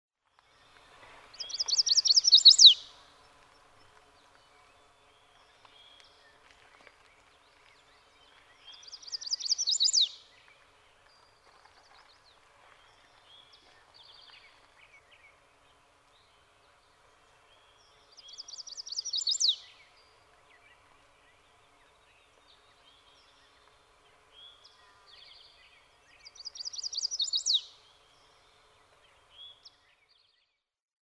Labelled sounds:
Chestnut-sided Warbler (Setophaga pensylvanica)
- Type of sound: song
- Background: Veery (Catharus fuscescens)
- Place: Coberly Sods, Randolph Co., West Virginia, United States
- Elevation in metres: 622
- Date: 2010-05-02 17:30